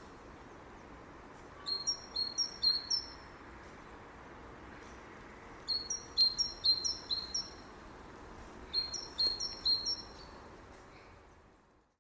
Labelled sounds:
Great Tit (Parus major)
- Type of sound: song